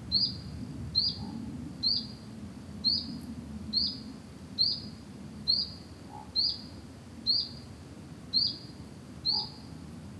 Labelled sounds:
Common Chiffchaff (Phylloscopus collybita)